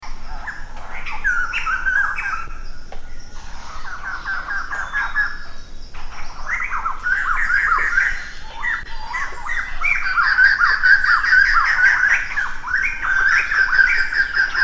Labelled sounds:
White-crested Laughingthrush (Garrulax leucolophus)
- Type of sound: call
- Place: Seima Biodiversity Conservation Area - trails behind HQ, Cambodia
- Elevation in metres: 140
- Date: 2012-04-17 06:00
- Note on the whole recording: Natural calls but birds not seen. The group in this area numbered at least 5 individuals. In heavily degraded forest dominated by bamboo